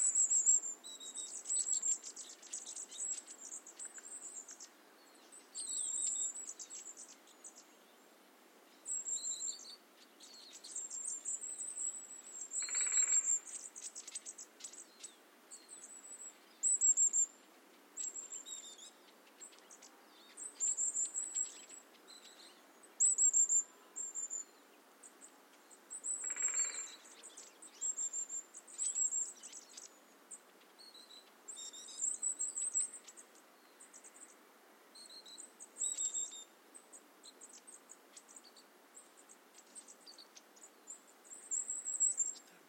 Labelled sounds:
Long-tailed Tit (Aegithalos caudatus)
- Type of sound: call